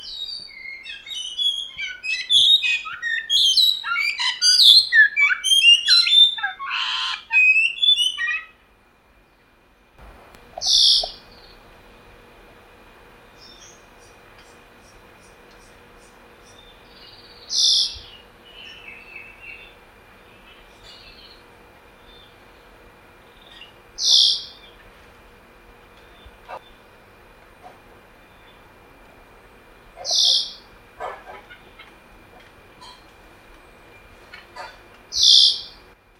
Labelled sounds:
Blue Whistling Thrush (Myophonus caeruleus)
- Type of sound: call, song
- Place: Ban Maka, Kaeng Krachan, Phetchaburi, Thailand
- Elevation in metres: 130
- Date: 2019-07-07 10:00